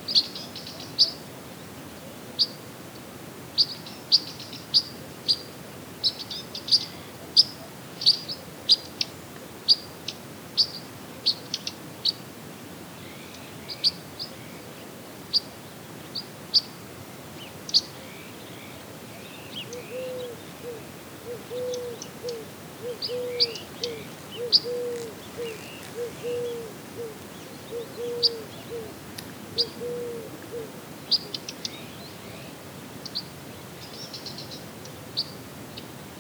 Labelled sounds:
European Pied Flycatcher (Ficedula hypoleuca)
- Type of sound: call